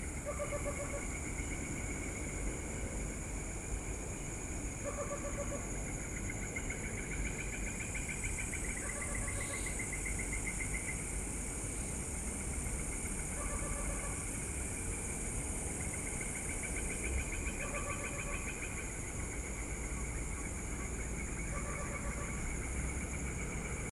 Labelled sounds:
Red-legged Crake (Rallina fasciata)
- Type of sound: song
- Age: adult
- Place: Stapok area of Batu Kawa, Bahagian Kuching, Sarawak, Malaysia
- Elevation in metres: 20
- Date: 2019-12-03 20:53
- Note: Bird was calling from dense undergrowth at night. Same bird as the one in XC554866